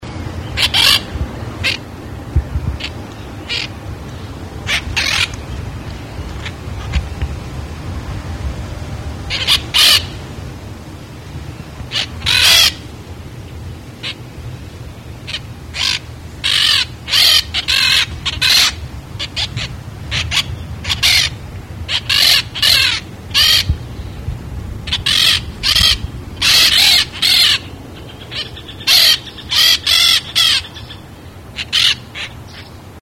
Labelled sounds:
Peach-fronted Parakeet (Eupsittula aurea)
- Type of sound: call
- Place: Near Rio Grande, Uberaba, Minas Gerais, Brazil
- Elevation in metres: 500
- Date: 2006-08-09 10:00